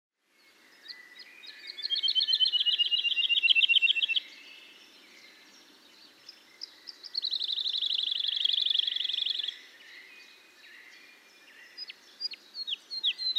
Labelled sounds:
Woodlark (Lullula arborea)
- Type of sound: song
- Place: Groot Schietveld, Brecht, Antwerpen, Belgium
- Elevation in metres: 20
- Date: 2017-03-25 07:30